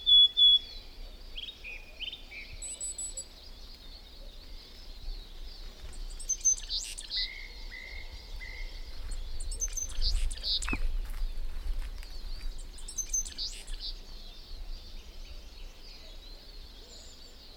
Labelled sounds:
Willow Tit (Poecile montanus)
- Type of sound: song